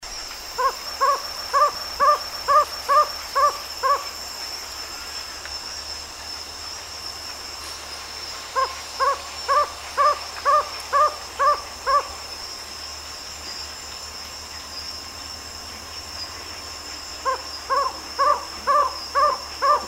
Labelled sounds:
Torotoroka Scops Owl (Otus madagascariensis)
- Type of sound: song
- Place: Ankarafantsika National Park, Mahajanga Province, Madagascar
- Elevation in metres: 110
- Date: 2013-12-03 20:30